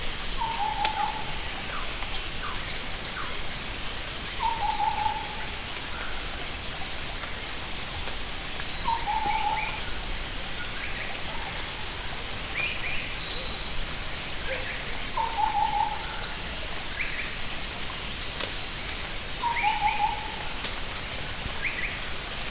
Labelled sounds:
Indian Scimitar Babbler (Pomatorhinus horsfieldii)
- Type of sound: call